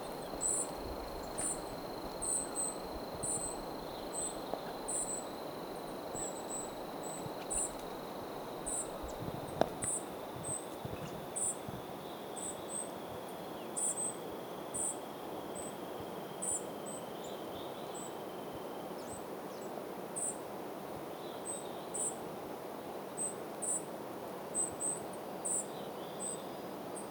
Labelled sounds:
Ferruginous Flycatcher (Muscicapa ferruginea)
- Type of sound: call
- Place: Taiwan, Chiayi County, Taiwan Province
- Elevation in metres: 2800
- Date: 2019-06-19 06:09